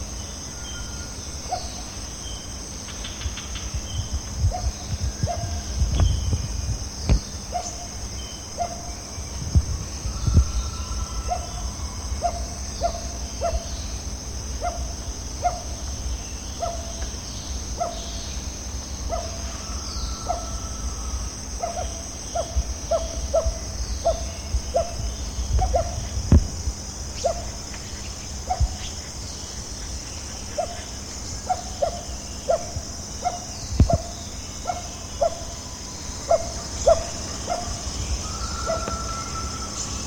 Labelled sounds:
White-crowned Hornbill (Berenicornis comatus)
- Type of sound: call, song
- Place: Borneo Rainforest Lodge, Danum Valley, Sabah, Borneo, Malaysia
- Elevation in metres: 150
- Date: 1996-12-24 09:30